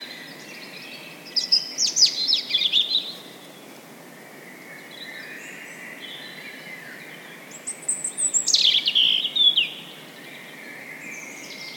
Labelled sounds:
European Robin (Erithacus rubecula)
- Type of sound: song
- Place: Kuressaare, Saaremaa Parish, Saare maakond, Estonia
- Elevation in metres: 10
- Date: 2020-05-25 03:39
- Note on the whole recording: Early in the morning singing almost alone up in the trees